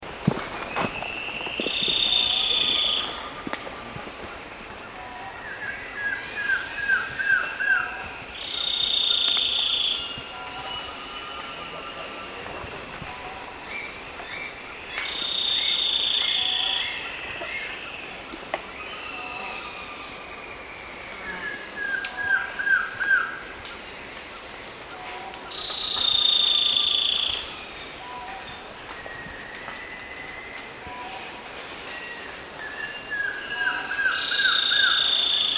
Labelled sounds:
Chestnut-winged Foliage-gleaner (Dendroma erythroptera)
- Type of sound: song
- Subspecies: erythroptera
- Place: Rio Chandless - Parque Estadual Chandless, Manoel Urbano - Acre, Brazil
- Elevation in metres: 180
- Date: 2019-05-07 07:00